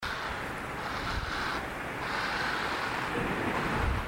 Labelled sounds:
Great Egret (Ardea alba)
- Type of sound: call
- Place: Akamine Station (near Tomigusuku), Okinawa, Japan
- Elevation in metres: 0
- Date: 2014-11-09 10:00